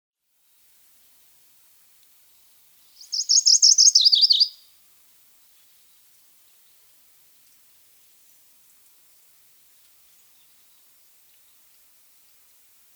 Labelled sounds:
MacGillivray's Warbler (Geothlypis tolmiei)
- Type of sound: song
- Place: Ellis Rd, Amador County, California, United States
- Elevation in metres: 1900
- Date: 2022-05-18 06:06